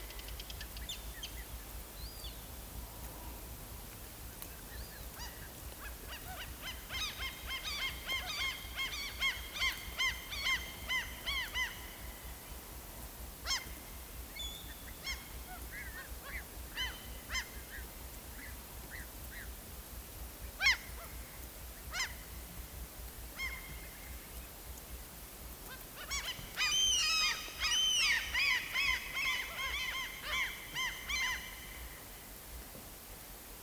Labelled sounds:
Common Gull (Larus canus)